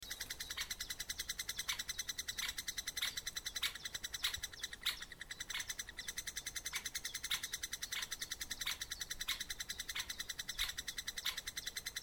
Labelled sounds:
Eurasian Three-toed Woodpecker (Picoides tridactylus)
- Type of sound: begging call, call
- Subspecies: alpinus
- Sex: female
- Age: juvenile
- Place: Haut-Jura, Ain, France
- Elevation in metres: 1450
- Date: 2010-06-27 09:00
- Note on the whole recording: Juvenile begging for food, female coming to feed and calling